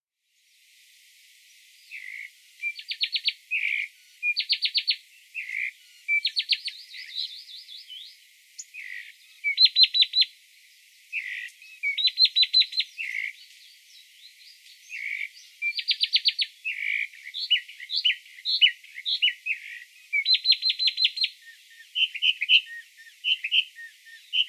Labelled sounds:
Peruvian Wren (Cinnycerthia peruana)
- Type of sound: song
- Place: Carpish Tunnel, Huánuco, Peru
- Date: 2008-07-30 06:20
- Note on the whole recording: ID certainty 100%. (Archiv. tape 533 side A track 147 seq. A)